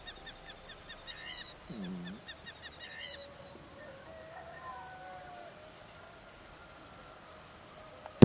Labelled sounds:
Black-winged Lapwing (Vanellus melanopterus)
- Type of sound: call
- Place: Amahlathi Local Municipality (near Stutterheim), Amatole, Eastern Cape, South Africa
- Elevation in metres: 800
- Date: 2015-06-01 16:30
- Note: Calls produced by a small flock